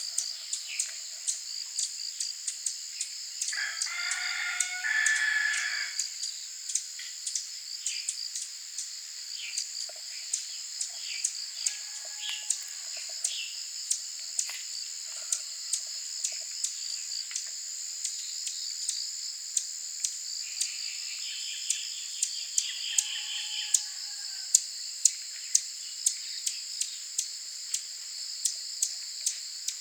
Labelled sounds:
Asian Stubtail (Urosphena squameiceps)
- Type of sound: call
- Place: Zhanjiang Shi, Guangdong Sheng, China
- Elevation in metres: 30
- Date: 2018-11-29 11:00
- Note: calls of a bird in the wintering range